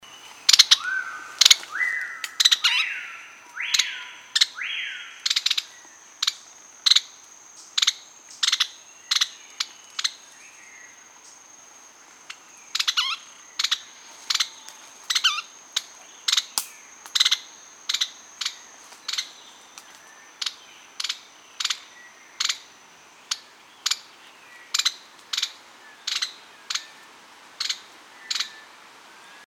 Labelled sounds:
Ruddy Spinetail (Synallaxis rutilans)
- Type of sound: call, song
- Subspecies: rutilans
- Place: Brazil Serra dos Carajás. Road to Salobo, Brazil
- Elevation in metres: 660
- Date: 2002-01-30 08:33